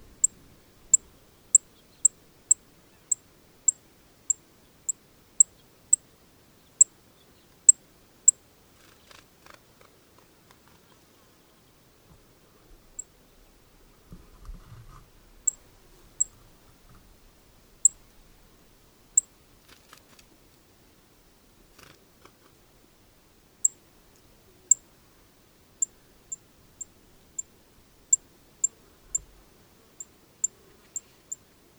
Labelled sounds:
Black-throated Sparrow (Amphispiza bilineata)